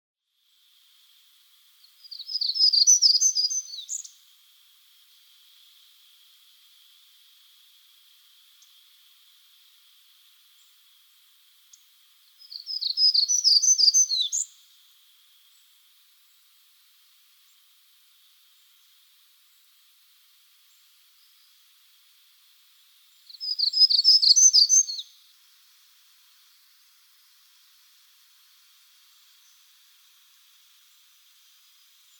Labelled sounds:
Hermit Warbler (Setophaga occidentalis)
- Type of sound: call, song
- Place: Yuba Pass, Tahoe National Forest, Sierra Co, California, United States
- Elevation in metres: 2100
- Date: 2013-05-16 07:58